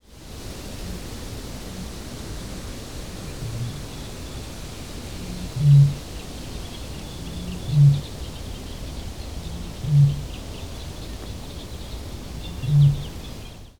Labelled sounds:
Eurasian Bittern (Botaurus stellaris)
- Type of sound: song
- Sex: male
- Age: adult
- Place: Gmina Chojnów (near Zamienice), Legnica, Lower Silesian Voivodeship, Poland
- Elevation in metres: 140
- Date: 2022-05-14 14:00